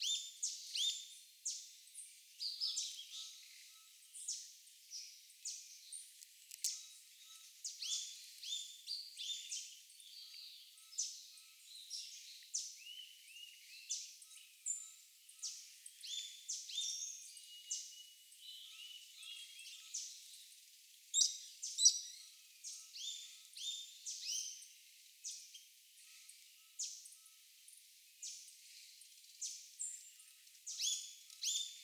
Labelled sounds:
Zimmer's Flatbill (Tolmomyias assimilis)
- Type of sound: song
- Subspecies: calamae
- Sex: male
- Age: adult
- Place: Sadiri Lodge, Bolivia
- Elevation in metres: 800
- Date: 2023-11-05 11:34
- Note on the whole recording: quite vocal, perhaps stirred up by a recording of Subtropical Pygmy-Owl; interval shortened at 4:12 (loudest = better but short); shortened at 4:36; heavily filtered